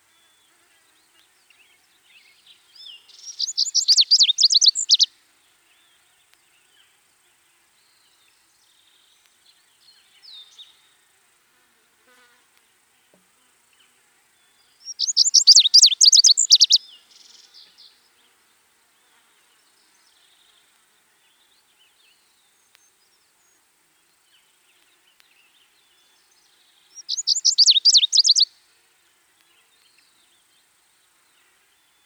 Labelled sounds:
Lazuli Bunting (Passerina amoena)
- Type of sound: song